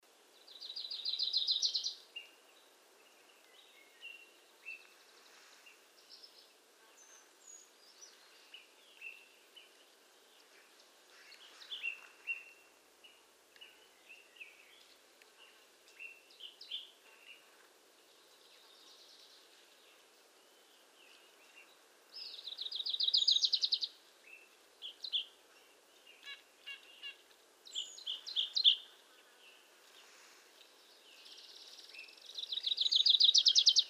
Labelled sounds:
Grace's Warbler (Setophaga graciae)
- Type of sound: song
- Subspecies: graciae
- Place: Mesa El Campanero, Yécora, Sonora, Mexico
- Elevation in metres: 2100
- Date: 2018-05-17 06:14